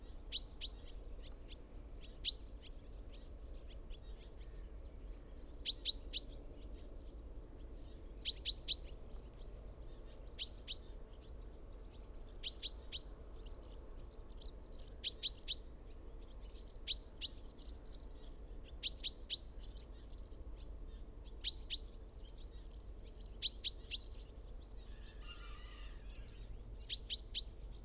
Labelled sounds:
Common Chaffinch (Fringilla coelebs)
- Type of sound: call
- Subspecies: coelebs
- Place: Ryedale District (near Malton), North Yorkshire, England, United Kingdom
- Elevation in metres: 170
- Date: 2020-09-02 06:51